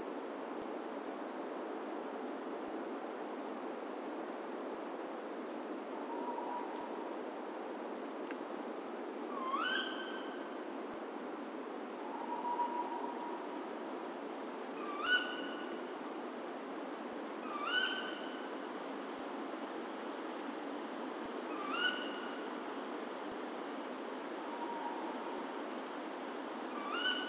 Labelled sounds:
Tawny Owl (Strix aluco)
- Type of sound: call